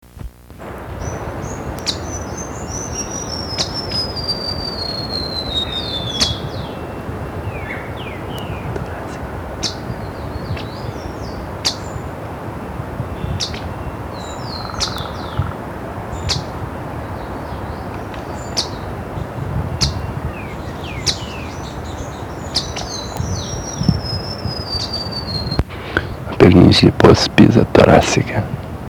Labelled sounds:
Bay-chested Warbling Finch (Castanozoster thoracicus)
- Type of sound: call
- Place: Itatiaia NP, RJ, Brazil
- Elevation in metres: 1500
- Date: 2005-08-13 08:00